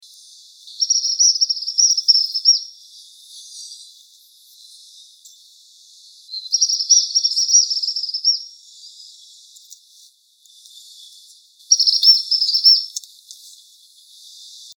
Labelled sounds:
Asian Palm Swift (Cypsiurus balasiensis)
- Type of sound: call
- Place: Xishuangbanna, Yunnan, China
- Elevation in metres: 600
- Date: 2021-11-05 12:07